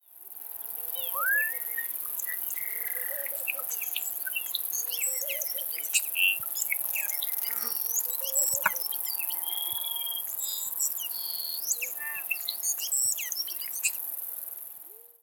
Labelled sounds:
Green-winged Pytilia (Pytilia melba)
- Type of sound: call
- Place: Klerksdorp, Southern DC, North West, South Africa
- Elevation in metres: 1400
- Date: 2019-04-27 16:00